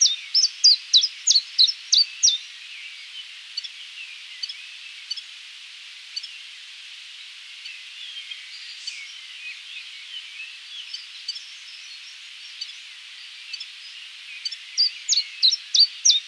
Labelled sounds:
Mountain Chiffchaff (Phylloscopus sindianus)
- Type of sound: song